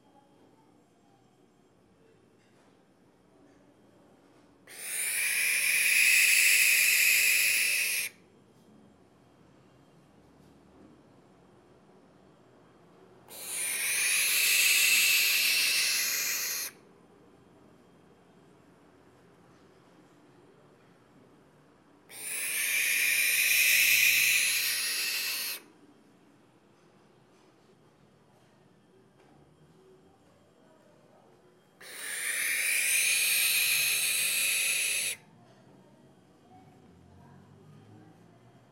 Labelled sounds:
American Barn Owl (Tyto furcata)
- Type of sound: alarm call